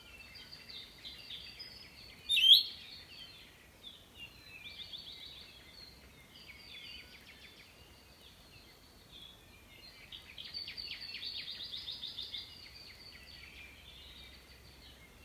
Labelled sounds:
Akiapolaau (Hemignathus wilsoni)
- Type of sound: call
- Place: Island of Hawai'i (near Volcano), Hawaii County, Hawaii, United States
- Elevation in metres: 1800
- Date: 2021-02-16 08:30
- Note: One adult female whistle call at 2 sec in